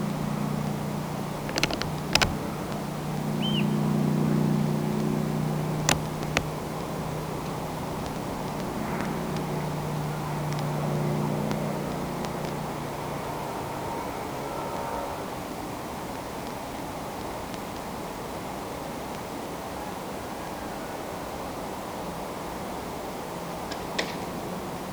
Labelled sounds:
Eurasian Oystercatcher (Haematopus ostralegus)
- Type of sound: nocturnal flight call
- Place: Mouroux, Seine-et-Marne, Île-de-France, France
- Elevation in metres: 140
- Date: 2024-04-06 05:30